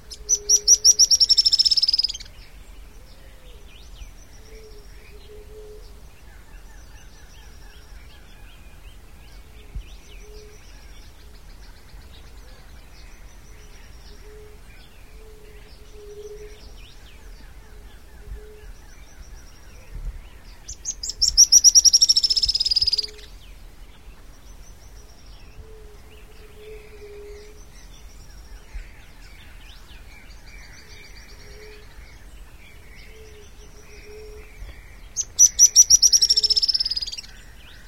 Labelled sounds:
Stripe-crowned Spinetail (Cranioleuca pyrrhophia)
- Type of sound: song